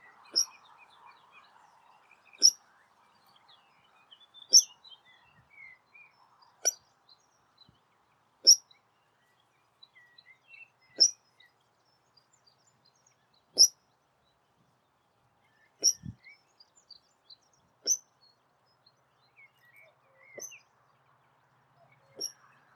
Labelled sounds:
Eurasian Coot (Fulica atra)
- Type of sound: call
- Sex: male
- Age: adult
- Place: Region Hannover (near Groß Munzel), Niedersachsen, Germany
- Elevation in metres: 50
- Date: 2020-05-09 11:17